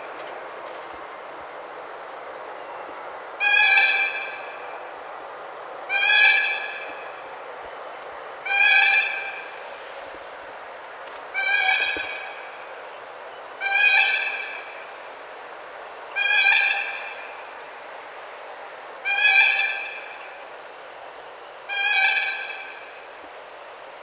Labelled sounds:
Eurasian Coot (Fulica atra)
- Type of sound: call